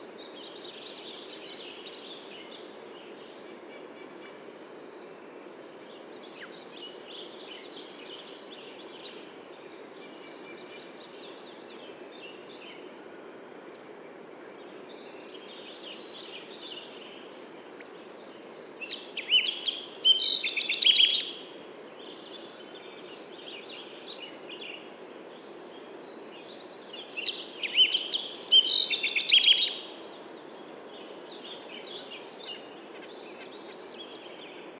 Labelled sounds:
Thick-billed Fox Sparrow (Passerella megarhyncha)
- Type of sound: song